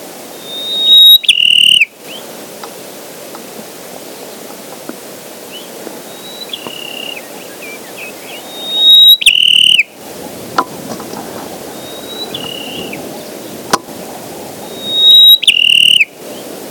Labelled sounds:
African Rock Pipit (Anthus crenatus)
- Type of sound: song